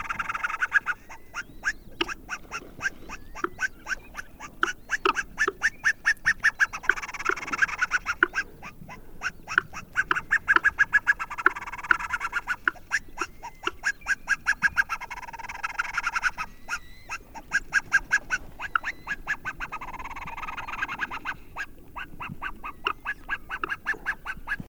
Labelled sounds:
Andean Goose (Chloephaga melanoptera)
- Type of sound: call